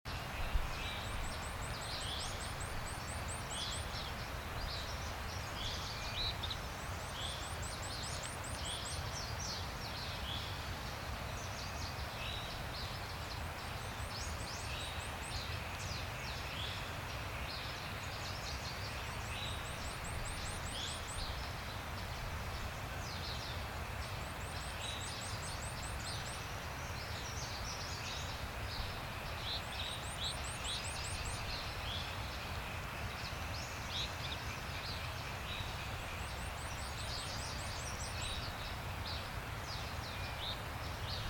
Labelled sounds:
Fawn-breasted Tanager (Pipraeidea melanonota)